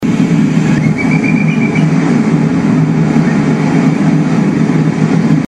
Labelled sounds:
Hudsonian Whimbrel (Numenius hudsonicus)
- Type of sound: call
- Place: Cabo de la Vela (Guajira), Colombia
- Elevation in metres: 100
- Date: 2005-07-09 08:00